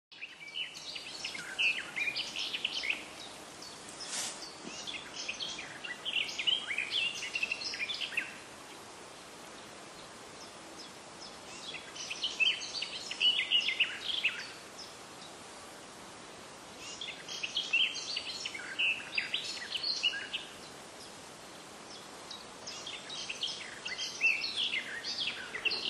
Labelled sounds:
Garden Warbler (Sylvia borin)
- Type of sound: song
- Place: Comuna Bunești, Județul Brașov, Romania
- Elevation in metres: 700
- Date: 2019-06-27 10:00